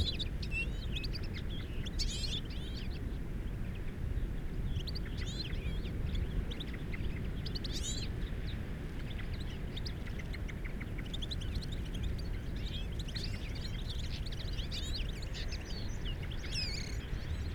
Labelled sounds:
European Goldfinch (Carduelis carduelis)